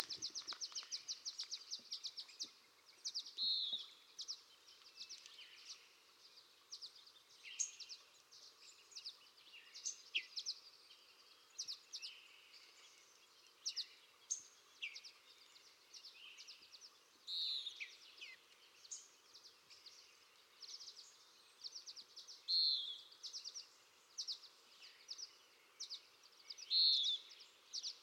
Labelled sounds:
Violet-green Swallow (Tachycineta thalassina)
- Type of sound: call
- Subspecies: thalassina
- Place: Flagstaff, Coconino County, Arizona, United States
- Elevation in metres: 2400
- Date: 2020-07-18 07:05